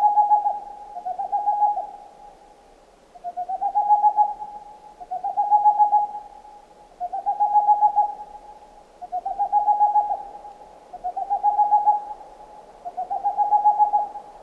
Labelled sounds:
Boreal Owl (Aegolius funereus)